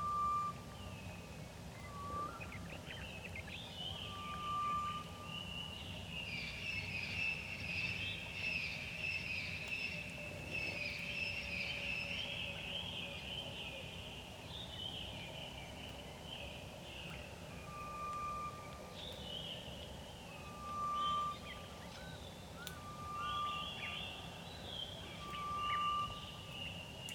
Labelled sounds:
Grey-headed Bushshrike (Malaconotus blanchoti)
- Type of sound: call